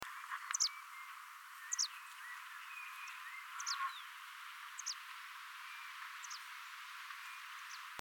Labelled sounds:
Grassland Yellow Finch (Sicalis luteola)
- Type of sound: flight call
- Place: Rogitama (Reserva Principe de Arcabuco), Colombia
- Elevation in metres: 2500
- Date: 2008-02-21 11:10